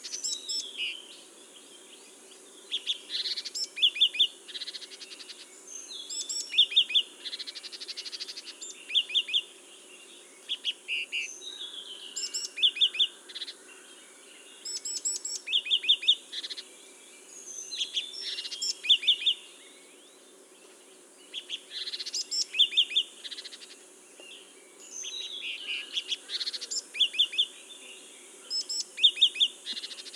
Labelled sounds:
Yellow-cheeked Tit (Machlolophus spilonotus)